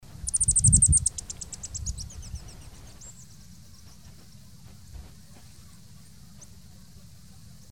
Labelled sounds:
Blue-throated Hillstar (Oreotrochilus cyanolaemus)
- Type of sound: flight call
- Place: El Oro, Ecuador
- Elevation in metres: 3700
- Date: 2019-07-02 10:00
- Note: female chases the male